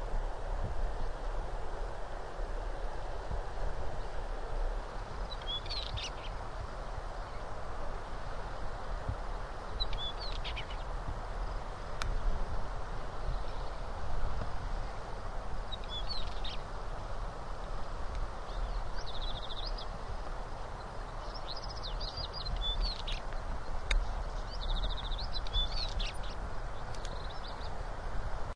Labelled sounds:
Atlas Wheatear (Oenanthe seebohmi)
- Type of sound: song